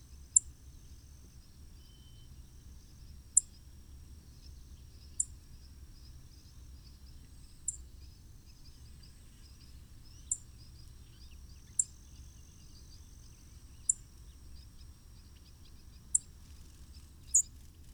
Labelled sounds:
Chipping Sparrow (Spizella passerina)
- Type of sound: call
- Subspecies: mexicana
- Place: Presa San Ildefonso, Aculco, Estado de México, Mexico
- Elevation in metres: 2300
- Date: 2017-08-18 09:30
- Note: wildtronics mono amplified DR05 audacity, amplified and Aufilter adult bird, seen reddish crown